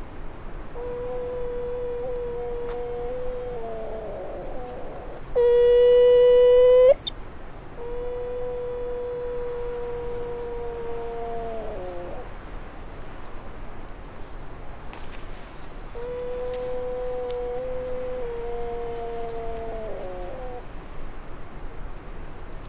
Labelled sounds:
Magenta Petrel (Pterodroma magentae)
- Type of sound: call